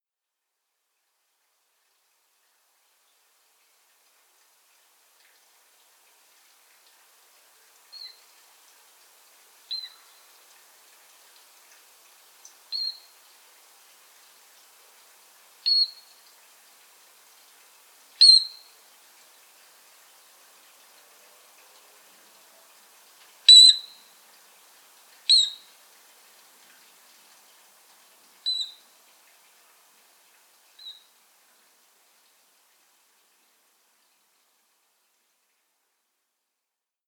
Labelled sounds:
Eurasian Coot (Fulica atra)
- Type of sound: flight call
- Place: Arnhem, Arnhem, Gelderland, Netherlands
- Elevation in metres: 10
- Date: 2018-05-18 01:29
- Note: High pitched calls